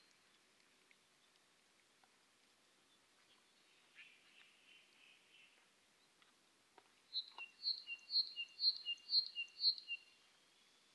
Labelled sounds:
Forest Wagtail (Dendronanthus indicus)
- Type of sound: song